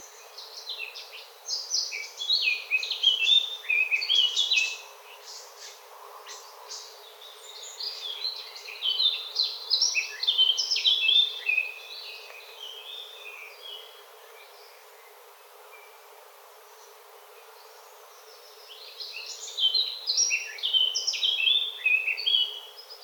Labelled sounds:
Eurasian Blackcap (Sylvia atricapilla)
- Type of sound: song
- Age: adult
- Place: Herttoniemi, Helsinki, Uusimaa, Finland
- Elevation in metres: 10
- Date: 2020-06-21 05:30
- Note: Removed low frequency background noise